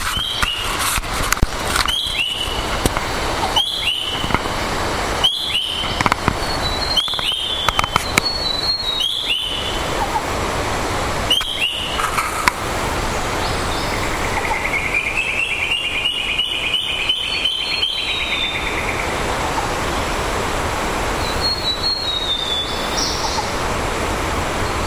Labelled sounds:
Malaysian Hawk-Cuckoo (Hierococcyx fugax)
- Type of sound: song
- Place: Poring Hot Springs, Sabah, Borneo, Malaysia
- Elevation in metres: 460
- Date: 2012-12-02 11:27
- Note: bird singing close to the hot springs